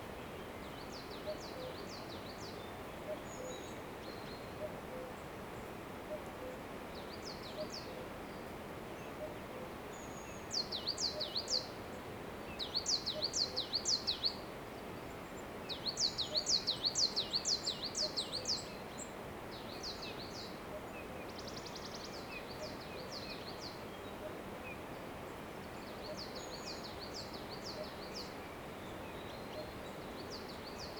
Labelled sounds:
Coal Tit (Periparus ater)
- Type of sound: song